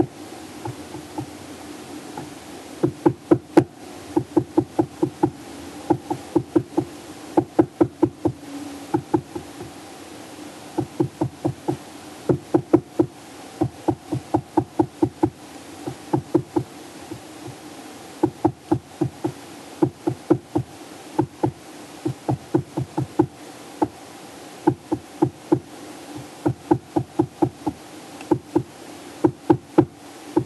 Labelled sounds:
Black Woodpecker (Dryocopus martius)
- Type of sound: drumming